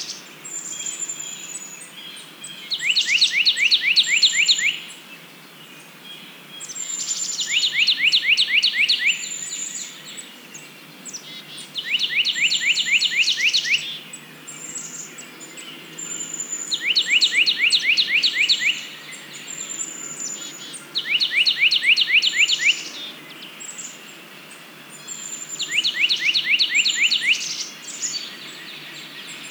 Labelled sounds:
Carolina Wren (Thryothorus ludovicianus)
- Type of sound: song